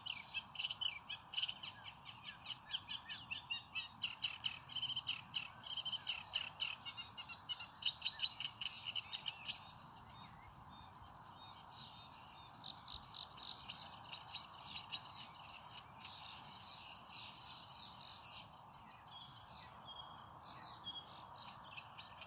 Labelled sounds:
Eurasian Reed Warbler (Acrocephalus scirpaceus)
- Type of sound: song